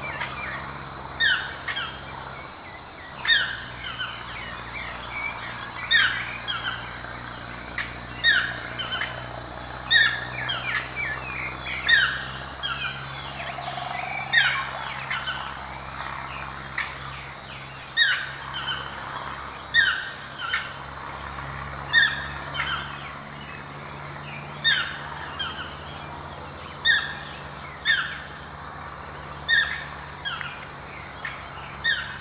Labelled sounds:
Yellow-throated Toucan (Ramphastos ambiguus)
- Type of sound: song